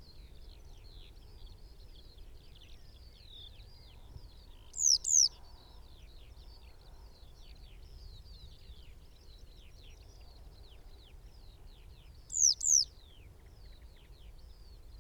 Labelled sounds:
Western Yellow Wagtail (Motacilla flava)